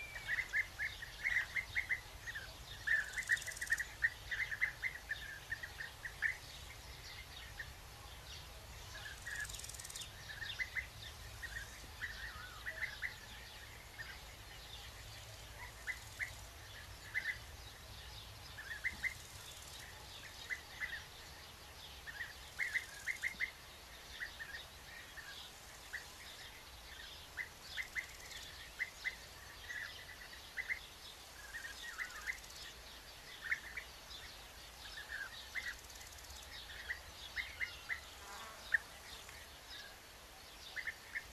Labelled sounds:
European Bee-eater (Merops apiaster)